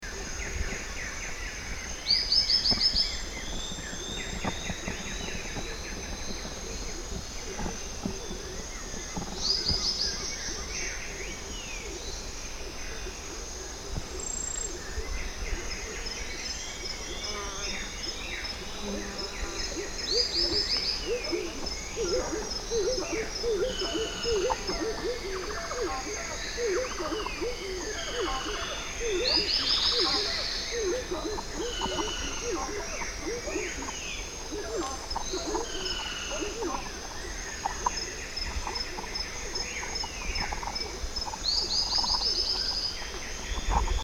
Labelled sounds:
White-lored Tyrannulet (Ornithion inerme)
- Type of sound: song
- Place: Parauapebas, Parauapebas, Pará, Brazil
- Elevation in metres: 170
- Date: 2015-02-09 07:30